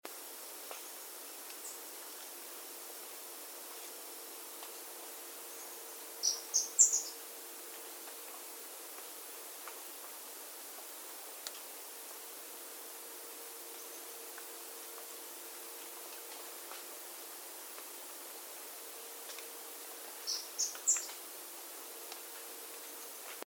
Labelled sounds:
Roraiman Flycatcher (Myiophobus roraimae)
- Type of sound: song
- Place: Megantoni Camp 2 (Camp Katarompanaki), Cusco dept., Peru
- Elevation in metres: 1600
- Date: 2004-05-06 08:30
- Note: Unseen (ID not confirmed). Natural vocalizations from about 3m up in short-stature Clusia-dominated forest on top of a plateau. Comparison of this vocalization to cuts by Tom Schulenberg in the Macaulay Library show that they are very similar. In addition, the habitat fits, but the species was not otherwise reported from the site